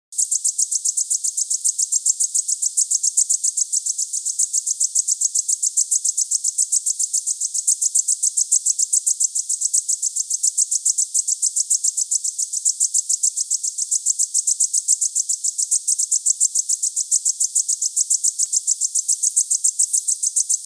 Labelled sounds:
Green-tailed Sunbird (Aethopyga nipalensis)
- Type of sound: alarm call, call
- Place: Mid Elevation, Mishmi Hills, Arunachal Pradesh, India
- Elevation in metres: 1900
- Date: 2024-02-07 10:30